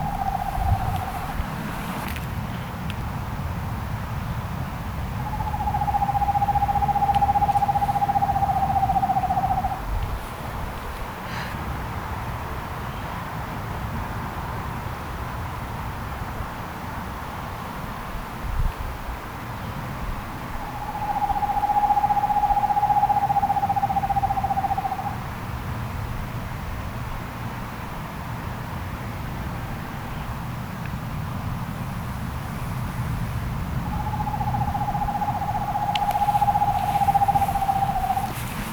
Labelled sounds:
Eastern Screech Owl (Megascops asio)
- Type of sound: song